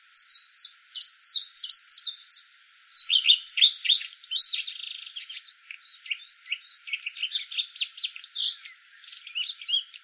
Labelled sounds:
Common Redstart (Phoenicurus phoenicurus)